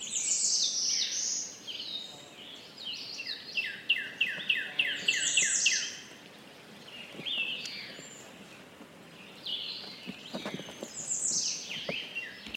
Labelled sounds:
American Redstart (Setophaga ruticilla)